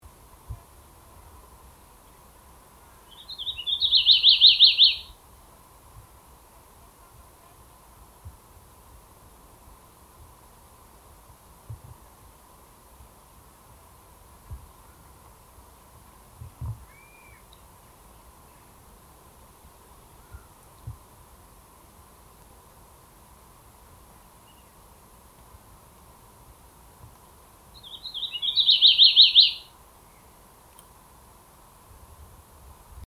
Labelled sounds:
Painted Whitestart (Myioborus pictus)
- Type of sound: song
- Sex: male
- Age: adult
- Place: Madera Canyon, trailhead area, Santa Cruz County, Arizona, United States
- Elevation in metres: 1700
- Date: 2021-05-19 08:30
- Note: About 10m away in live oak/sycamore riparian corridor